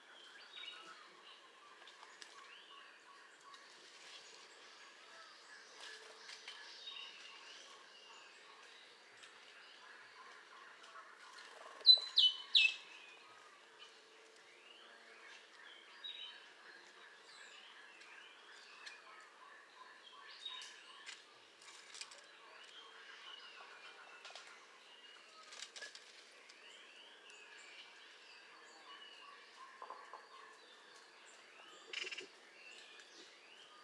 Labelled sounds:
Streak-backed Oriole (Icterus pustulatus)